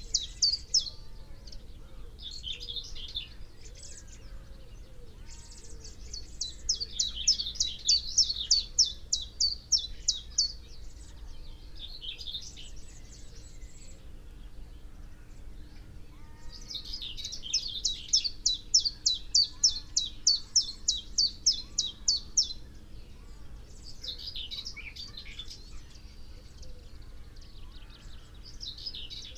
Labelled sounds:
Common Whitethroat (Curruca communis)
- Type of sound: song